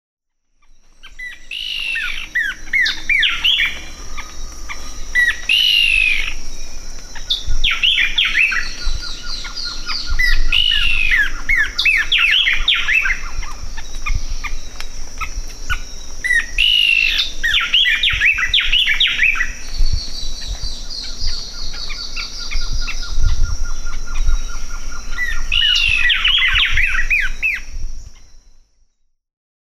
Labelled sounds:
Riparian Antbird (Cercomacroides fuscicauda)
- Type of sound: call
- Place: Xapuri, Acre, Brazil
- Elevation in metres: 220
- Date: 2013-06-23 06:30